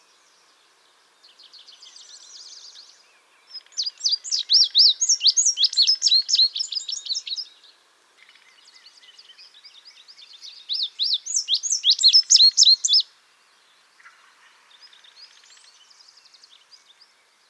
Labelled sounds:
Indigo Bunting (Passerina cyanea)
- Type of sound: song